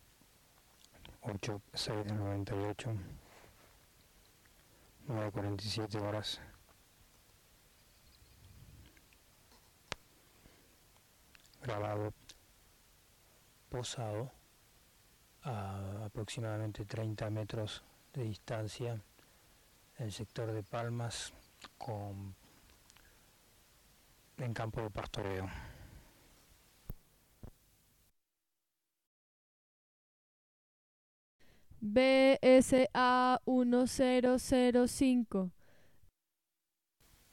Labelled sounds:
American Kestrel (Falco sparverius)